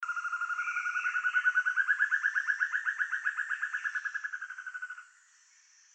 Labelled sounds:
Banded Broadbill (Eurylaimus javanicus)
- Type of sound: song
- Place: Choam Ksant, Preah Vihear, Cambodia
- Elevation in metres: 110
- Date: 2015-03-07 10:00